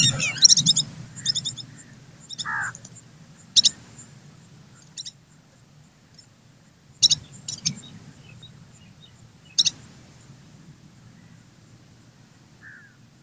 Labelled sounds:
Pied Kingfisher (Ceryle rudis)
- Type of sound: alarm call
- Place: Bani Gala, Islamabad, Islamabad Capital Territory, Pakistan
- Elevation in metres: 550
- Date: 2013-07-17 07:30
- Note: a pair in flight